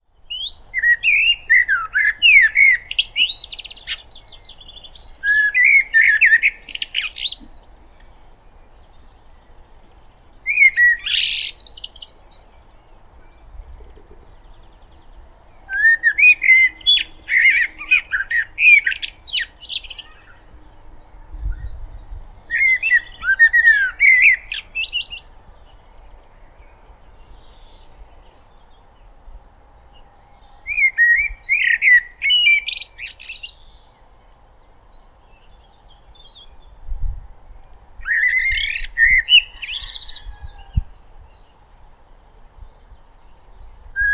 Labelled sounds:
Common Blackbird (Turdus merula)
- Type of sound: song
- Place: Arrondissement de Saint-Brieuc (near Guerlédan), Côtes-d'Armor, Bretagne, France
- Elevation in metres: 140
- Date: 2022-04-15 15:30